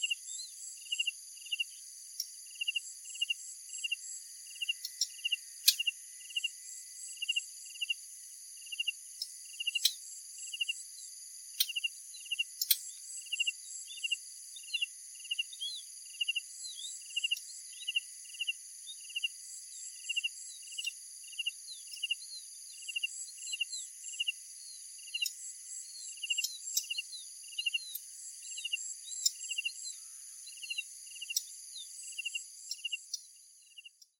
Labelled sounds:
Black-browed Reed Warbler (Acrocephalus bistrigiceps)
- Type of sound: call